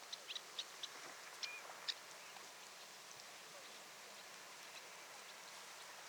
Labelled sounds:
Red-necked Phalarope (Phalaropus lobatus)
- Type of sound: call
- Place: Tsagaan Burgaasanii Hüryee, Zereg, Khovd, Mongolia
- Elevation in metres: 1100
- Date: 2022-09-02 17:30